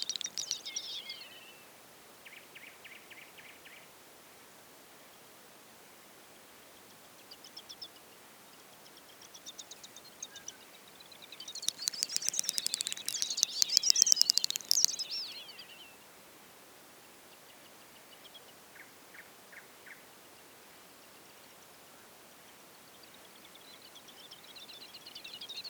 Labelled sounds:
Great Snipe (Gallinago media)
- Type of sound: song